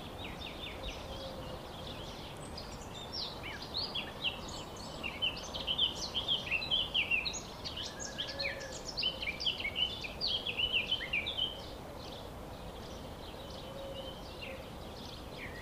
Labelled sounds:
Eurasian Blackcap (Sylvia atricapilla)
- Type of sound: song